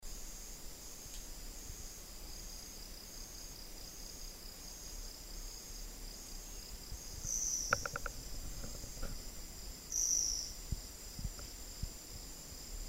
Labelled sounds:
White-crowned Manakin (Pseudopipra pipra)
- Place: mitu, Colombia
- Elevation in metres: 260
- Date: 2010-12-04 10:20